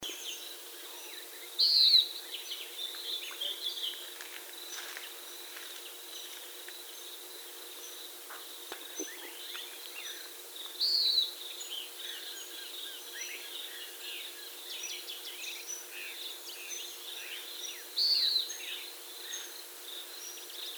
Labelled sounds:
Western Wood Pewee (Contopus sordidulus)
- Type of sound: song
- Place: United States Portal, Cochise County, Arizona, United States
- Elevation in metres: 1500
- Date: 1990-07-03